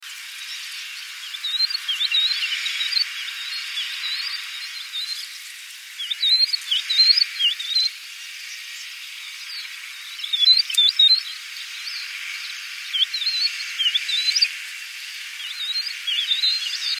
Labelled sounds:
Large-billed Lark (Galerida magnirostris)
- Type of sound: Song
- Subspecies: magnirostris
- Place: South Africa Vredenberg to Paternoster road, South Africa
- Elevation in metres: 60
- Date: 2010-07-20 10:40